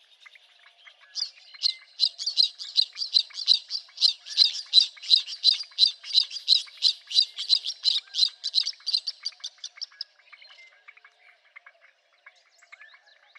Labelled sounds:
Northern Jacana (Jacana spinosa)
- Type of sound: call